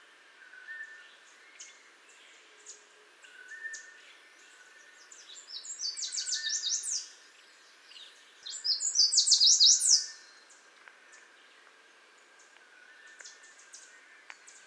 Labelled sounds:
Chestnut-capped Warbler (Basileuterus delattrii)